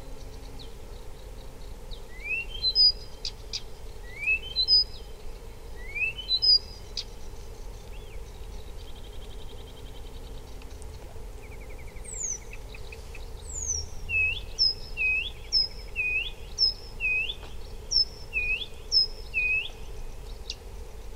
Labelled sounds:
Blyth's Reed Warbler (Acrocephalus dumetorum)